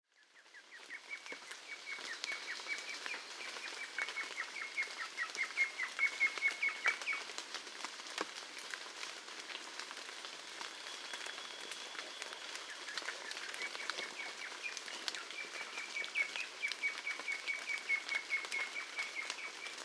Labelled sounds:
Madagascar Wood Rail (Mentocrex kioloides)
- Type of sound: call
- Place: Toamasina Province; Andasibe-Mantadia National Park, Mantadia, Madagascar
- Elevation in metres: 950
- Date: 2015-10-29 09:01